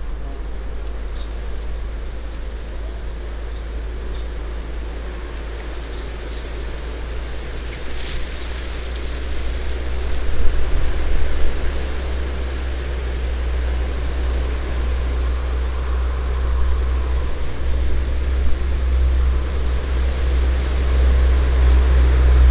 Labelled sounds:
Spotted Flycatcher (Muscicapa striata)
- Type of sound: call